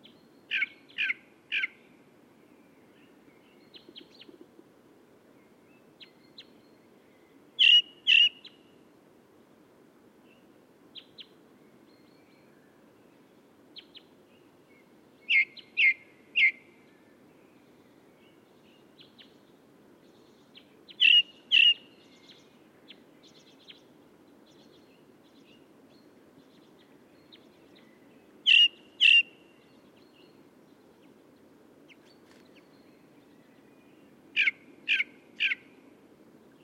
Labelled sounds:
Ring Ouzel (Turdus torquatus)
- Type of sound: song